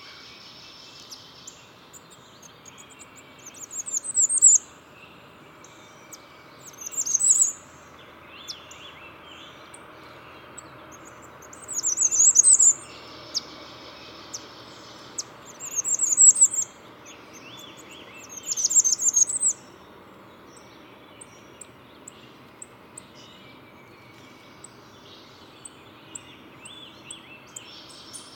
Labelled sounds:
Bay-breasted Warbler (Setophaga castanea)
- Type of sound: song